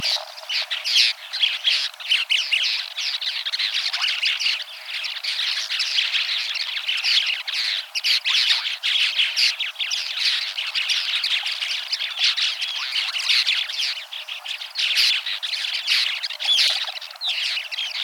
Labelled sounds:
South African Cliff Swallow (Petrochelidon spilodera)
- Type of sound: call, flight call
- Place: City of Matlosana (near Klerksdorp), Southern DC, North West, South Africa
- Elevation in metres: 1400
- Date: 2020-12-31 17:00